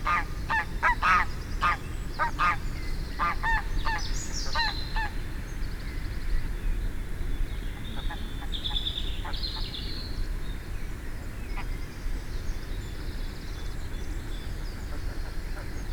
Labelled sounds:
Greylag Goose (Anser anser)
- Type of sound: call